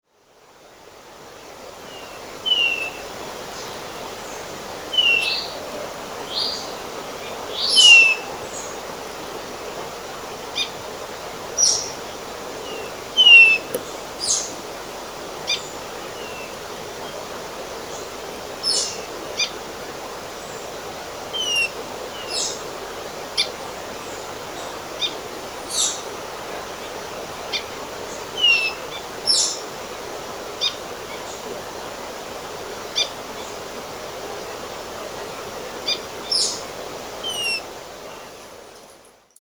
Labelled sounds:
Blue-naped Chlorophonia (Chlorophonia cyanea)
- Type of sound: call
- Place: Maquiné, Rio Grande do Sul, Brazil
- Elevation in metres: 280
- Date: 2018-07-14 12:30